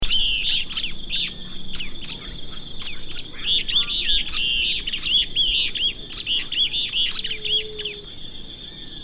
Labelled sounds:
Yellow-bellied Elaenia (Elaenia flavogaster)
- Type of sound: song
- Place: Reserva Ecológica de Guapi Açu (REGUA), RJ, Brazil
- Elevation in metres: 30
- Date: 2014-09-10 06:31
- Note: Portions of natural song from bird near large wetlands pond